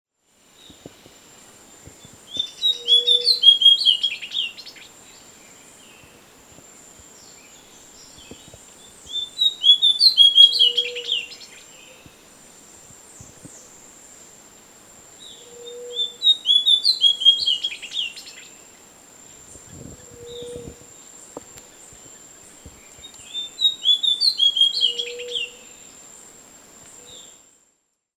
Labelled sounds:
Blue-black Grosbeak (Cyanoloxia cyanoides)
- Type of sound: song
- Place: Rio Palenque, Patricia Pilar, Los Rios, Ecuador
- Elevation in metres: 180
- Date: 2006-10-14